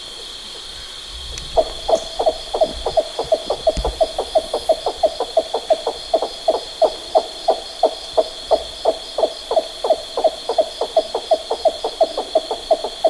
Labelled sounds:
Sumba Boobook (Ninox rudolfi)
- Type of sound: song
- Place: Sumba - forest patch km 51, Indonesia
- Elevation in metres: 650
- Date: 2015-07-07 04:00